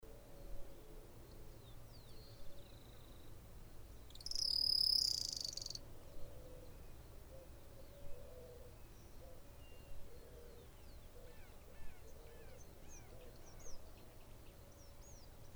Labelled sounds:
Short-billed Canastero (Asthenes baeri)
- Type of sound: song
- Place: Reserva Pedro Luro, Toay, La Pampa, Argentina
- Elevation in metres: 190
- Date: 2011-11-13 16:00